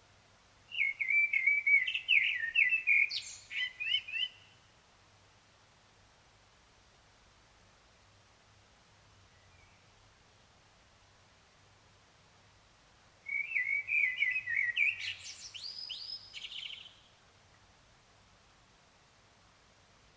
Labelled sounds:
Common Blackbird (Turdus merula)
- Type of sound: song